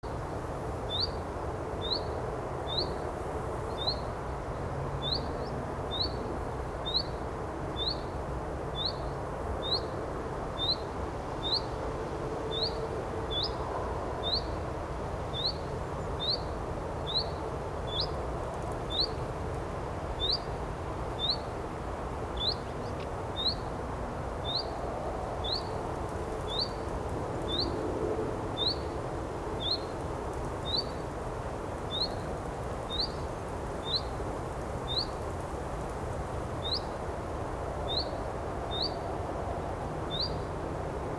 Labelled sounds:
Common Redstart (Phoenicurus phoenicurus)
- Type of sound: call
- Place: Cheboksary, gorod Cheboksary, Республика Чувашская - Чувашия, Russian Federation
- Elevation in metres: 190
- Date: 2013-10-07 08:30